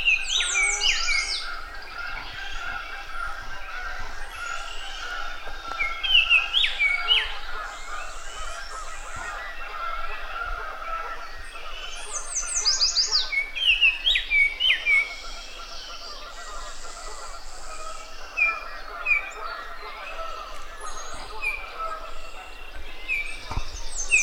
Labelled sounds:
Baltimore Oriole (Icterus galbula)
- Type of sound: song